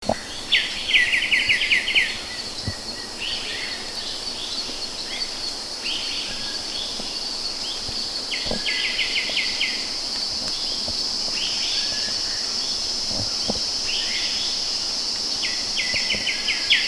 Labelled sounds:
White-winged Becard (Pachyramphus polychopterus)
- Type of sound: song
- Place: Monte Alegre, Telêmaco Borba, Paraná, Brazil
- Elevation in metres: 850
- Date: 2015-02-26 07:00
- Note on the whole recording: FCF01388 - Fonoteca Casa da Floresta